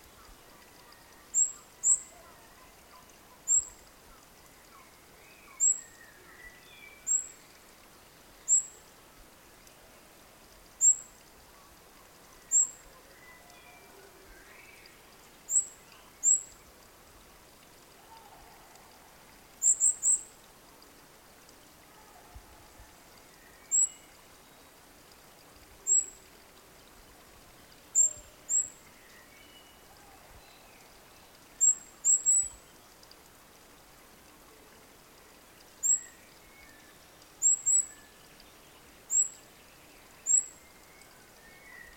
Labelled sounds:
Goldcrest (Regulus regulus)
- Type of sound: call